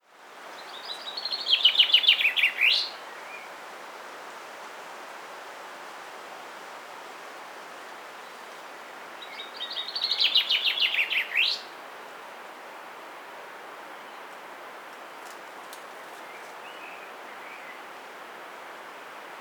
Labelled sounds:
Common Chaffinch (Fringilla coelebs)
- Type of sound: song
- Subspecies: maderensis
- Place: Madeira, Madeira, Portugal
- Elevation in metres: 550
- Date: 2016-05-02 16:40
- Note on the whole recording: Same bird as XC316406, XC316405 and XC316408 . High-pass filtered (1500Hz, 6dB)